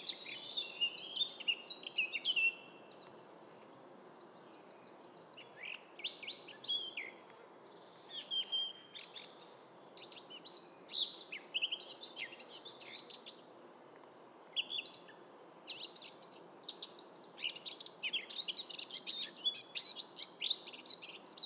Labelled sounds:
Eurasian Blackcap (Sylvia atricapilla)
- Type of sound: song